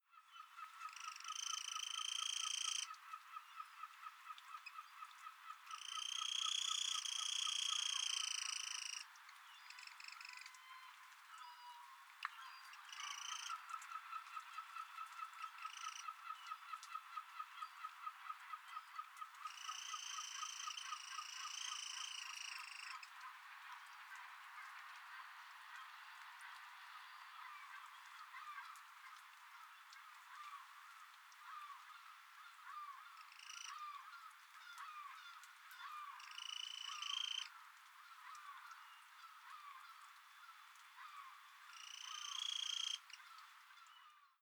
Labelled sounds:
Des Murs's Wiretail (Sylviorthorhynchus desmurii)
- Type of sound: call
- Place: Punta Pelluco - Puerto Montt - Región de los Lagos - Chile, Chile
- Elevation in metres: 20
- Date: 2016-05-30 11:00